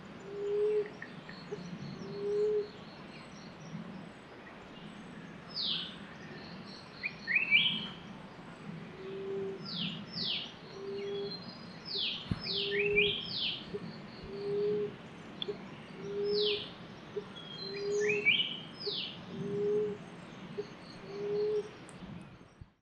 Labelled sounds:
Common Emerald Dove (Chalcophaps indica)
- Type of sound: song